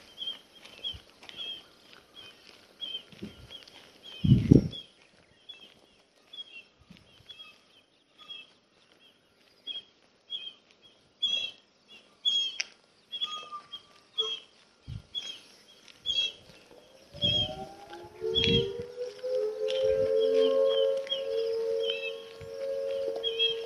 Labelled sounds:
Indian Grey Hornbill (Ocyceros birostris)
- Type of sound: call, song
- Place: BTPS, India
- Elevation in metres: 209
- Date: 2016-09-06